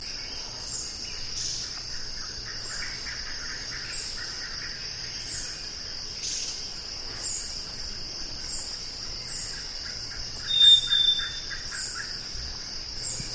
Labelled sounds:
Green Hylia (Hylia prasina)
- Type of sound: call, song
- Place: Abrafo Forest, Ghana
- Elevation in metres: 170
- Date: 2016-11-12 08:00